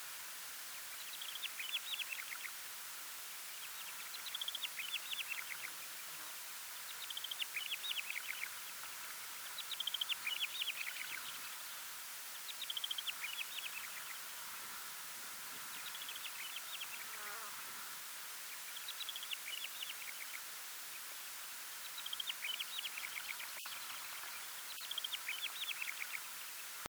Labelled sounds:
Red Lark (Calendulauda burra)